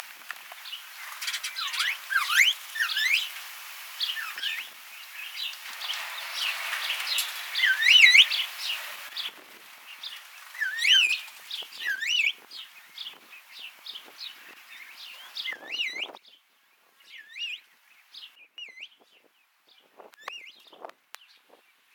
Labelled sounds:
Tristram's Starling (Onychognathus tristramii)
- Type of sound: call
- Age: adult
- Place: Dana, Bsaira District, Tafilah Governorate, Jordan
- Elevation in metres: 1200
- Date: 2022-04-22 10:00
- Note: Calls from four individuals in small trees at the Dana Reserve campsite